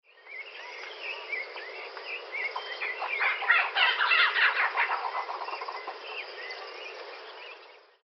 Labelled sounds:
Bare-faced Go-away-bird (Crinifer personatus)
- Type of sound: call
- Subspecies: leopoldi
- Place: Gwassi Hills (eastern foothills), Nyanza, Kenya
- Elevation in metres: 1270
- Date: 2015-10-26 16:20
- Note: Short chorus of multiple birds